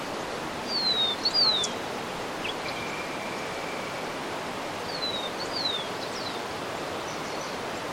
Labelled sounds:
Rufous-collared Sparrow (Zonotrichia capensis)
- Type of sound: song
- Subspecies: huancabambae
- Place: Rio Chonta, Valle de Sangal, Cajamarca, Peru
- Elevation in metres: 2900
- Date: 2014-05-15 13:00